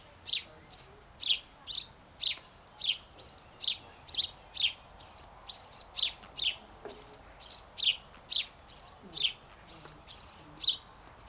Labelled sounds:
House Sparrow (Passer domesticus)